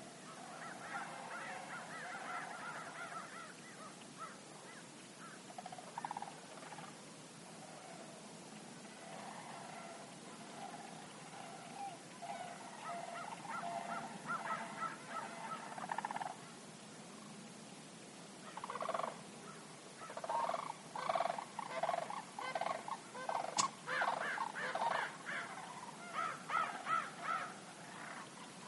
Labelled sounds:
Sandhill Crane (Antigone canadensis)
- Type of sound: call